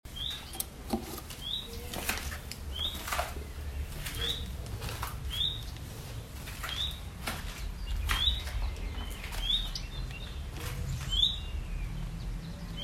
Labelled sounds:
Common Redstart (Phoenicurus phoenicurus)
- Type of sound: call
- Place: Clivio, Provincia di Varese, Lombardia, Italy
- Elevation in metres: 460
- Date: 2019-06-21 20:00